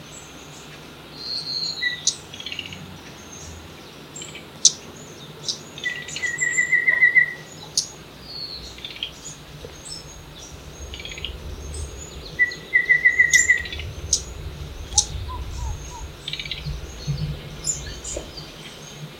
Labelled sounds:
Golden Babbler (Cyanoderma chrysaeum)
- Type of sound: call, song
- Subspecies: chrysops
- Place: Cameron Highlands (near Tanah Rata), Pahang, Malaysia
- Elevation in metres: 1500
- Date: 2019-03-04 14:00
- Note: The song of the Golden Babbler is a delightful, haunting pipping run of notes. The song starts with an introductory note followed by a run of similar notes. Sources vary on the number of notes made: Wells 2007 says 4-8 (more usually 8), Craig Robson 2002 says 5-10 notes (also quoted in HBW 2019 by same source). I had only a short recording and there were 7-8 notes (including the introductory note). The duration of the song in 1.2-1.4 seconds but I am sure this depends on the number of notes made. The spacing between notes is 4-5 seconds. Occasionally the introductory note is made singly as in the start on my recording. In my recording the song is interspersed with calls by the Golden Babbler, occasionally overlapping with the song, suggesting two birds present. The call is a softer chittering series of 6-8 notes made rapidly in a crescendo-decrescendo mode. Robson (in HBW 2019) says “when alarmed, utters scolding “chrrrrr-rr-rr”, “chrirrrrr” or “chrrrrrr””. I suspect these are the same calls but not sure they are used as alarm calls. Songs and calls both heard in this edited recording (some noise reduction and amplification). I suspect there are some Flowerpecker calls in the recording